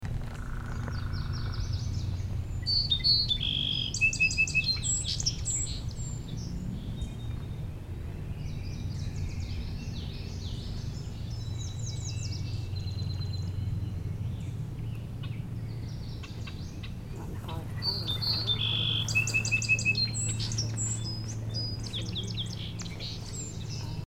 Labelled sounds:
Song Sparrow (Melospiza melodia)
- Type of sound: song
- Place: Montezuma NWR, New York, United States
- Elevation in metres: 120
- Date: 2018-06-15 08:00